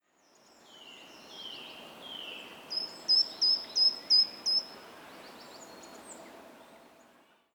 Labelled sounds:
Short-toed Treecreeper (Certhia brachydactyla)
- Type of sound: call
- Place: ROD Browarnik (near Tychy), Tychy, śląskie, Poland
- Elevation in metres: 260
- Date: 2021-02-28 10:40